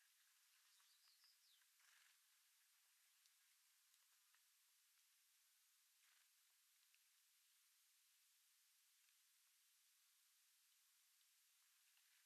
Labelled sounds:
Black-throated Grey Warbler (Setophaga nigrescens)